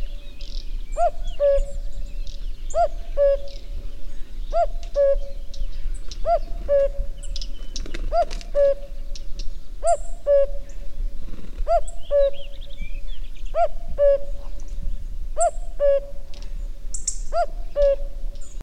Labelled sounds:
Common Cuckoo (Cuculus canorus)
- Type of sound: song